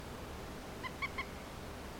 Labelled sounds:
Common Moorhen (Gallinula chloropus)
- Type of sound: nocturnal flight call
- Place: Great Britain (near Hemel Hempstead), Hertfordshire, England, United Kingdom
- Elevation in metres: 100
- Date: 2020-08-04 23:30